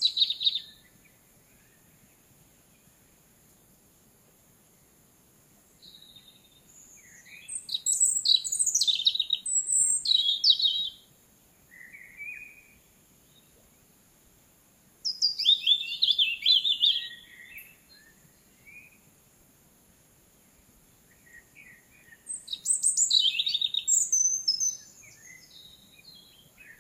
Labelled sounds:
European Robin (Erithacus rubecula)
- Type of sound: song